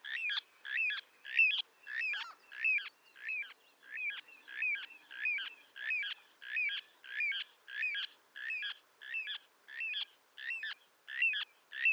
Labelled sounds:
Little Ringed Plover (Charadrius dubius)
- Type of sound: song